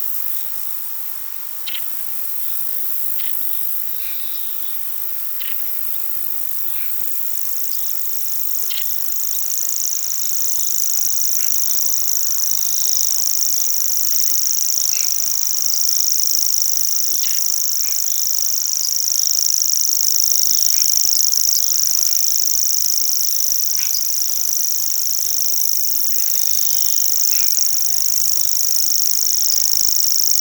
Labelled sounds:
Common Grasshopper Warbler (Locustella naevia)
- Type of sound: song